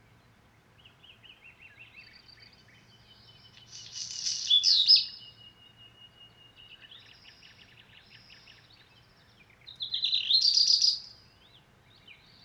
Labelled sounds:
Black Redstart (Phoenicurus ochruros)
- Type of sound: song